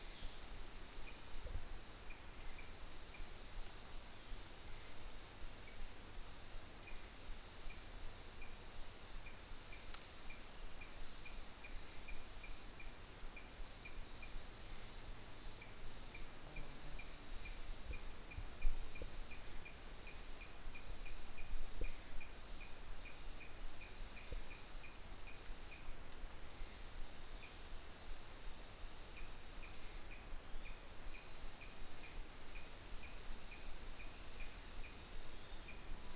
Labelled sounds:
Yellow-billed Jacamar (Galbula albirostris)
- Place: La Banda de Shilcayo (near San Antonio), San Martín, San Martín, Peru
- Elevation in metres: 750
- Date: 2021-12-11 11:00